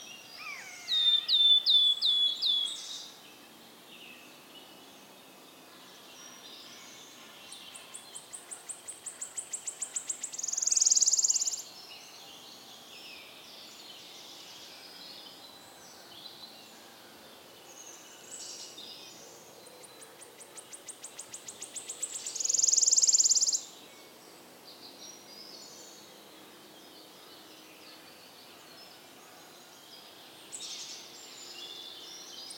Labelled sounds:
Wood Warbler (Phylloscopus sibilatrix)
- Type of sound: song